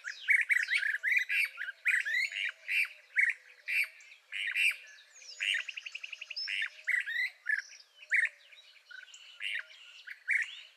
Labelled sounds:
Brown-crested Flycatcher (Myiarchus tyrannulus)